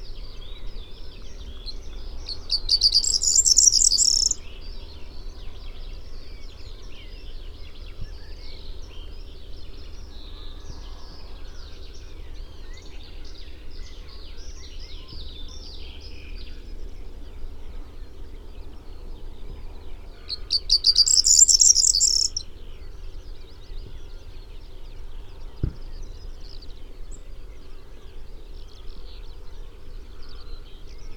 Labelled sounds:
Corn Bunting (Emberiza calandra)
- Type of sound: song